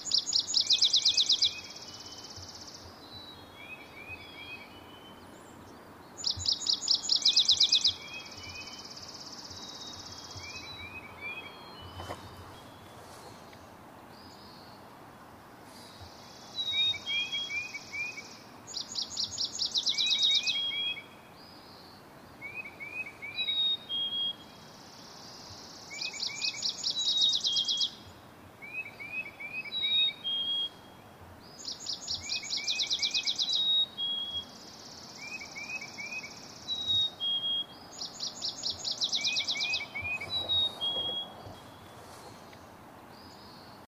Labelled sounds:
Tufted Titmouse (Baeolophus bicolor)
- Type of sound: song